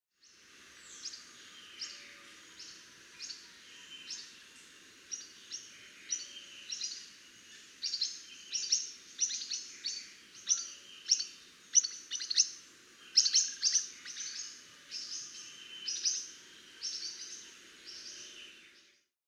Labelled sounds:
Green-rumped Parrotlet (Forpus passerinus)
- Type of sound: call
- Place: Peperpot, Commewijne, Suriname
- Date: 2007-03-14